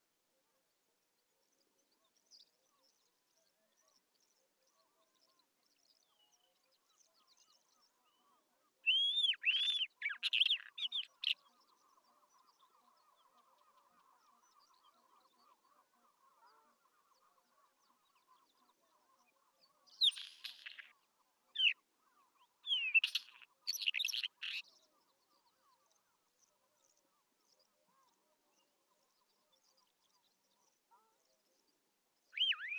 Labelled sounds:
Isabelline Wheatear (Oenanthe isabellina)
- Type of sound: song